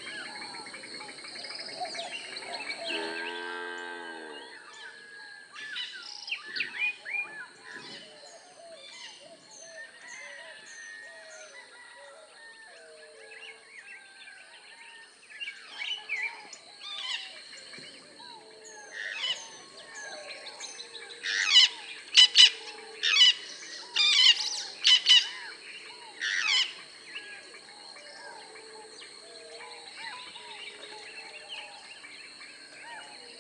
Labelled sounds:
White-fronted Amazon (Amazona albifrons)
- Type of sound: call